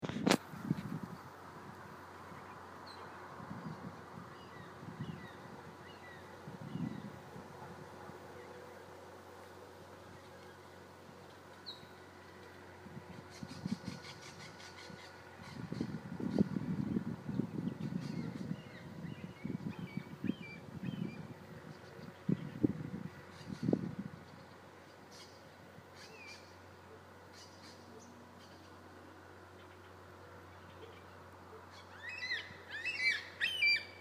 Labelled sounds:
Red-capped Parrot (Purpureicephalus spurius)
- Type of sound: call
- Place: Lesmurdie Club, Australia
- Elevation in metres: 280
- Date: 2014-01-25 18:30
- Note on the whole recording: At least two individuals, foraging in Marri tree, communicating with chatter before flying off at the end